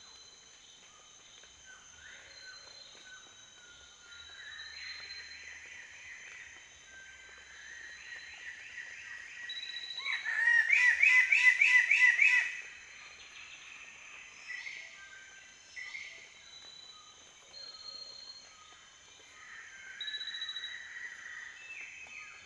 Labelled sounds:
Standardwing (Semioptera wallacii)
- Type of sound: song